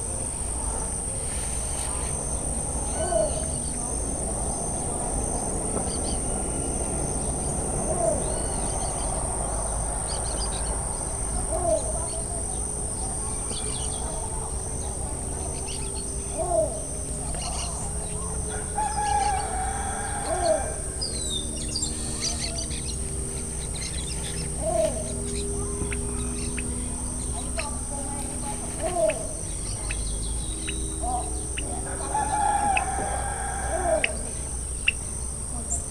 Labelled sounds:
Least Bittern (Ixobrychus exilis)
- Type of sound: song